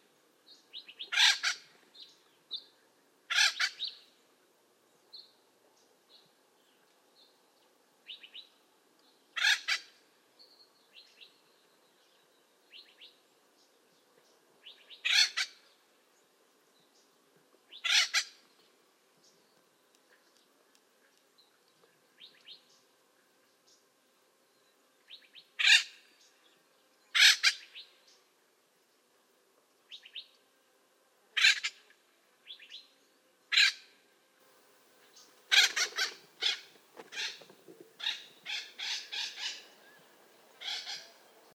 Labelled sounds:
Acorn Woodpecker (Melanerpes formicivorus)
- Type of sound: call